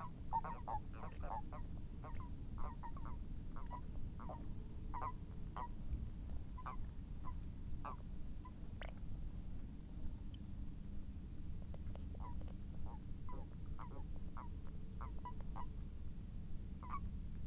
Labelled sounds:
Common Toad (Bufo bufo)
- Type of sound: advertisement call